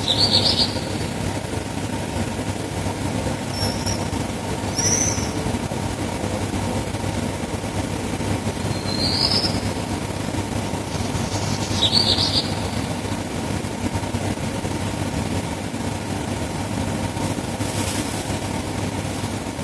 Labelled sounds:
Black Redstart (Phoenicurus ochruros)
- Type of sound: song